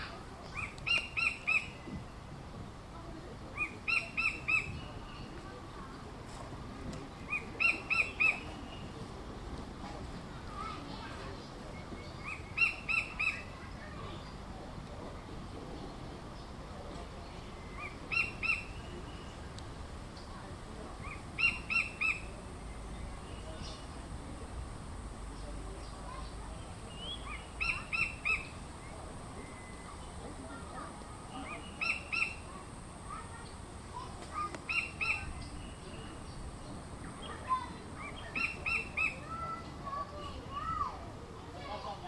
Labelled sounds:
Torresian Kingfisher (Todiramphus sordidus)
- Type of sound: call
- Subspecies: sordidus
- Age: adult
- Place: Cairns North, Cairns Regional, Queensland, Australia
- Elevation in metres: 0
- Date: 2021-02-02 14:30
- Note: Calling loudly from the figs by the playground at the N end of the Esplanade